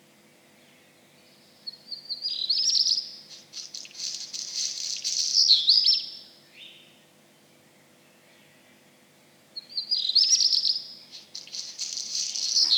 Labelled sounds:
Black Redstart (Phoenicurus ochruros)
- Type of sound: song